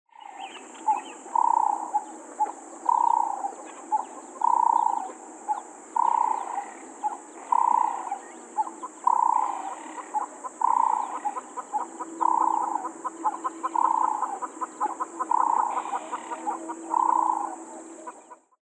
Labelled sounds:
Ring-necked Dove (Streptopelia capicola)
- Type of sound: song
- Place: Omaruru area west, Namibia
- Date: 2016-11-11 8:00